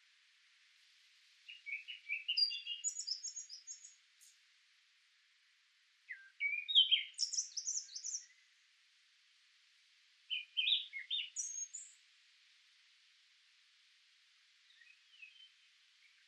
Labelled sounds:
Japanese Thrush (Turdus cardis)
- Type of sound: song